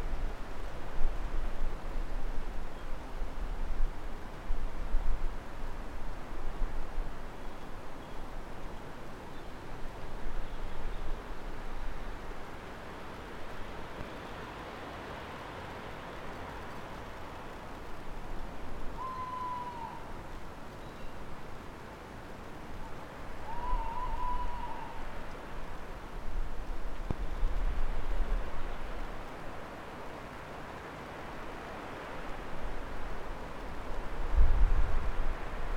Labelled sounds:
Tawny Owl (Strix aluco)
- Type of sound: song